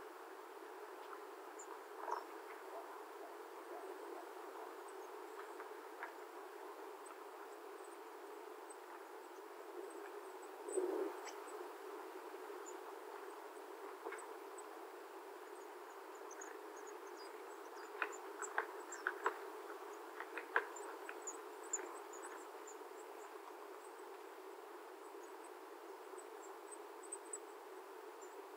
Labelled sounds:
Eurasian Blue Tit (Cyanistes caeruleus)
- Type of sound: call